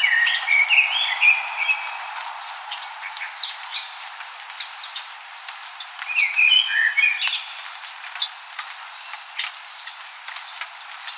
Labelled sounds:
Common Blackbird (Turdus merula)
- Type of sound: song